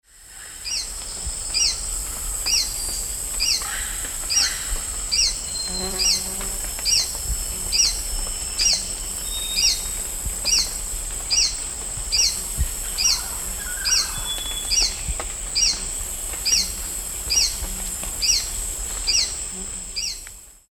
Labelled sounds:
White-whiskered Hermit (Phaethornis yaruqui)
- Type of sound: song, song at lek
- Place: Esmeraldas: Playa de Oro, foothill zone ca. 7 km E of village, Río Santiago, Ecuador
- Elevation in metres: 150
- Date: 1997-02-24